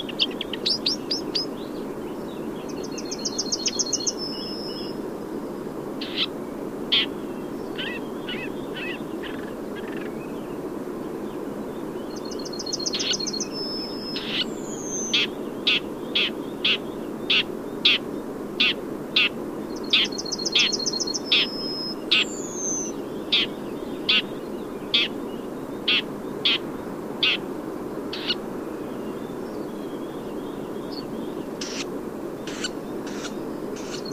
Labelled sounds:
Red-backed Shrike (Lanius collurio)